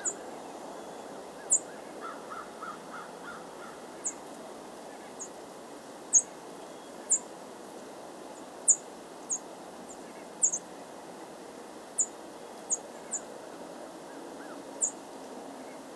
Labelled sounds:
American Tree Sparrow (Spizelloides arborea)
- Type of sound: call